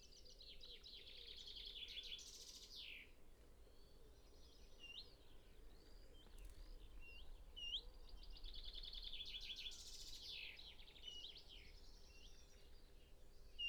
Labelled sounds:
Willow Warbler (Phylloscopus trochilus)